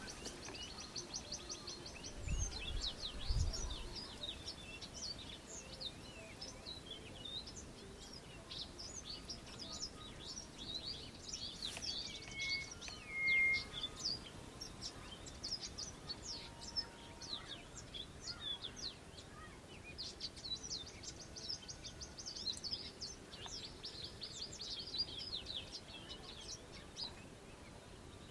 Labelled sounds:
Yellow-fronted Canary (Crithagra mozambica)
- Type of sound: song
- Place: Palabana, Chongwe District, Zambia
- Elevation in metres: 1200
- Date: 2014-11-11 12:00